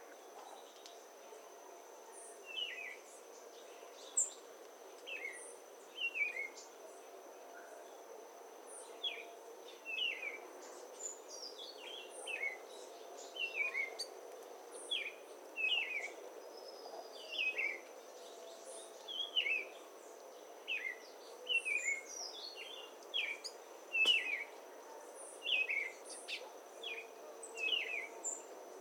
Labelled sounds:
Buff-throated Saltator (Saltator maximus)